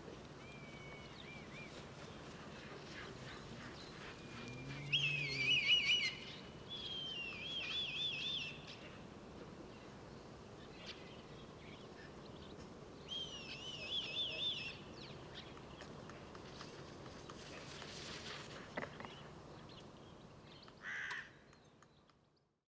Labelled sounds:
Red Kite (Milvus milvus)